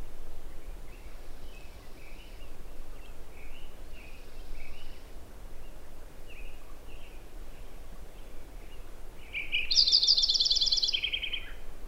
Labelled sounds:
Lincoln's Sparrow (Melospiza lincolnii)
- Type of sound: song